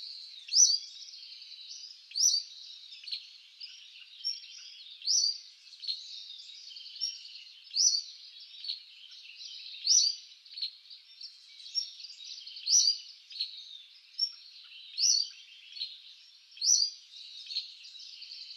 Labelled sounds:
Cordilleran Flycatcher (Empidonax occidentalis)
- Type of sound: dawn song